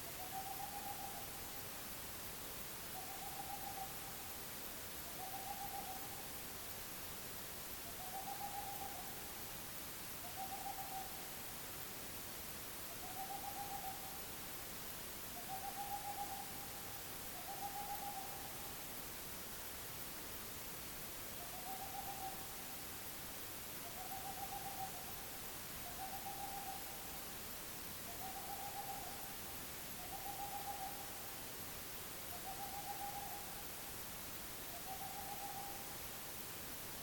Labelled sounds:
Boreal Owl (Aegolius funereus)
- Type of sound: song